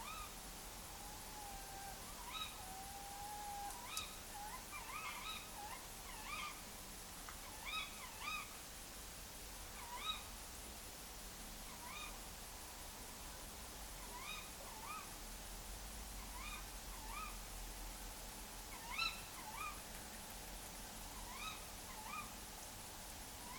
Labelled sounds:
Tawny Owl (Strix aluco)